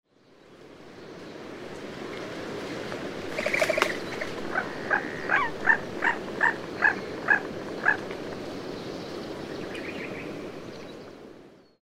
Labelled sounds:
Bruce's Green Pigeon (Treron waalia)
- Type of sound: call
- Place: Wadi Darbat, Dhofar, Oman
- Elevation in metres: 280
- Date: 2014-01-04 10:27
- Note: Series of yapping calls of a bird feeding in fig trees in riverine forest. Recording Equipment: Telinga Pro 7 Stereo Dat Mic, Sounddevices 702